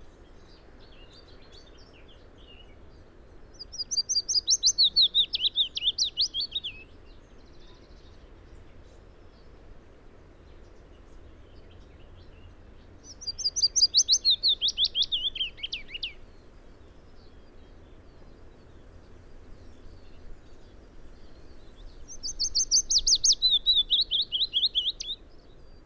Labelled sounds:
Willow Warbler (Phylloscopus trochilus)
- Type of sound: song